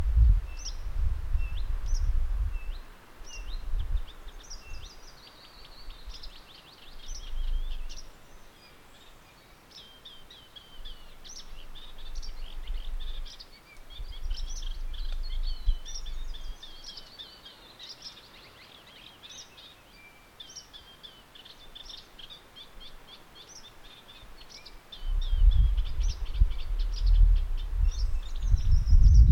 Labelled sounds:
Eurasian Reed Warbler (Acrocephalus scirpaceus)
- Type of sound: aberrant, song
- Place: Nordanstig Municipality, Gavleborg County, Sweden
- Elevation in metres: 0
- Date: 2022-06-20 10:00
- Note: Initially identified as aberrant Acrocephalus dumetorum in field